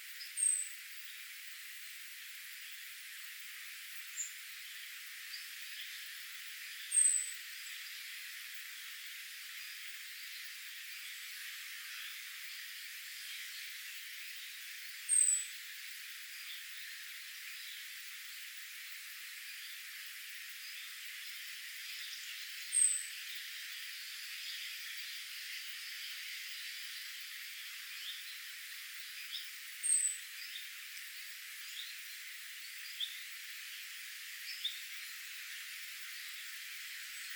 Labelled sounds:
European Robin (Erithacus rubecula)